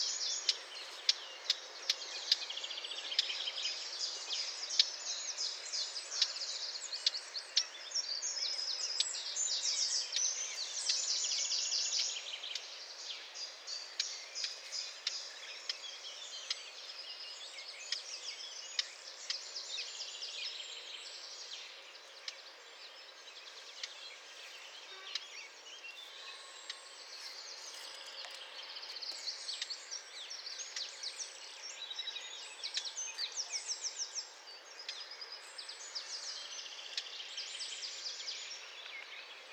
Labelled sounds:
Marsh Warbler (Acrocephalus palustris)
- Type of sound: "tek", call
- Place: Gif-sur-Yvette, Essonne, Île-de-France, France
- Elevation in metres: 60
- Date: 2020-05-22 06:00